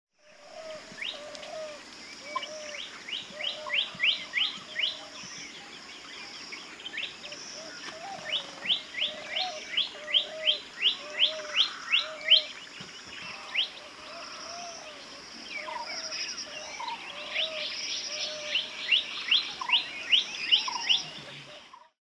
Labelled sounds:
Common Tailorbird (Orthotomus sutorius)
- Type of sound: song
- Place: Yala National Park, Sri Lanka
- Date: 2016-03-26 7:00